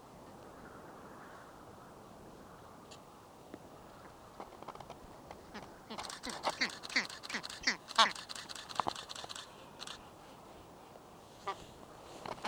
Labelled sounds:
Great Skua (Stercorarius skua)